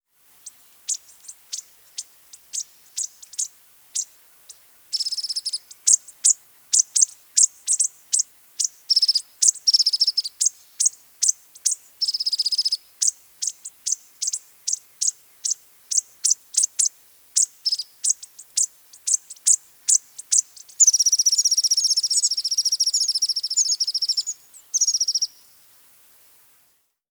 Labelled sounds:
American Bushtit (Psaltriparus minimus)
- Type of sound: call
- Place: Corral Canyon Trail, Campo, San Diego County, California, United States
- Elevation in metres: 950
- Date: 2023-06-03 05:40
- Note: pair, mostly one called, included warning trill when hawk flew over